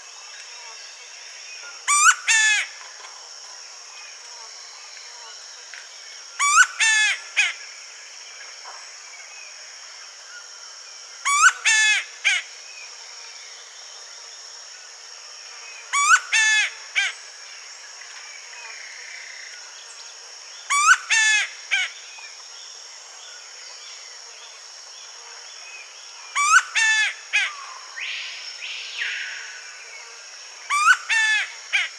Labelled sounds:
Scaly-breasted Woodpecker (Celeus grammicus)
- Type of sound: song